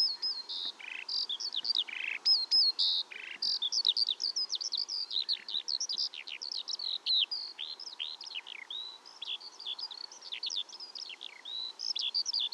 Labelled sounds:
Eurasian Skylark (Alauda arvensis)
- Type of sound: song